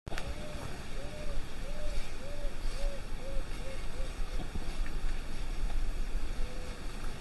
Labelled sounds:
Makatea Fruit Dove (Ptilinopus chalcurus)
- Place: Rangiroa, Îles Tuamotu, Îles Tuamotu-Gambier, France
- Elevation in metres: 50
- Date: 2022-03-21 17:29
- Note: First part of song is cut off from recording. Apologies for the poor quality. Recorded with a cell phone and a tiny portable microphone. Unfortunately my regular recording app no longer worked, so I used the built-in voice recorder app. Therefore file quality would be low even not accounting for lack of proper equipment and skill on the part of the recordist. This may be the same bird or birds as my other recordings from approximately the same location and time. Note that location data is not exact. I can’t recall if the bird in the recording was seen, but I think that it was